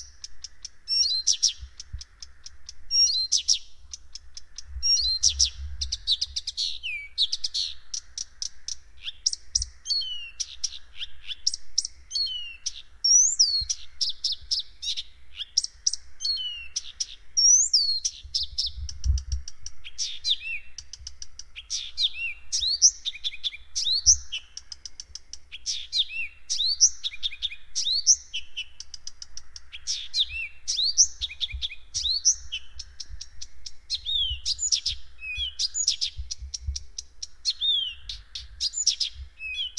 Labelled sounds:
Blyth's Reed Warbler (Acrocephalus dumetorum)